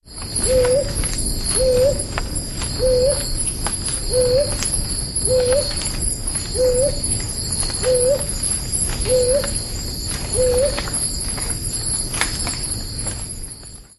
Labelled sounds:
Brown Hawk-Owl (Ninox scutulata)
- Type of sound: song
- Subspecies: scutulata
- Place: Central Catchment Nature Reserve, Singapore
- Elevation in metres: 60
- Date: 2012-10-21 06:00